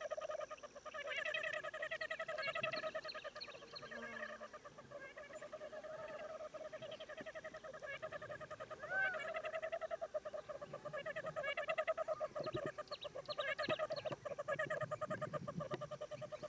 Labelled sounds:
Lesser Nighthawk (Chordeiles acutipennis)